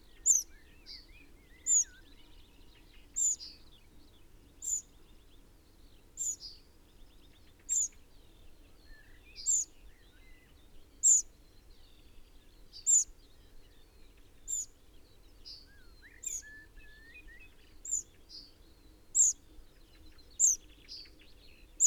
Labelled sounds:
Eurasian Wren (Troglodytes troglodytes)